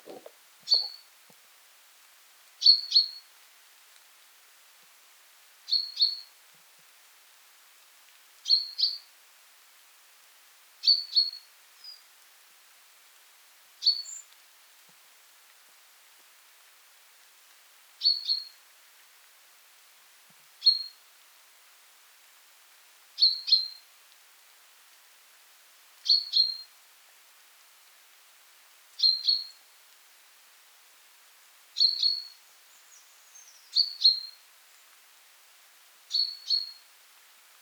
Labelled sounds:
Great Tit (Parus major)
- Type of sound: call
- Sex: male
- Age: adult
- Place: Gmina Łabowa (near Krynica-Zdrój), nowosądecki, Małopolskie, Poland
- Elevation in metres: 750
- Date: 2021-03-28 10:30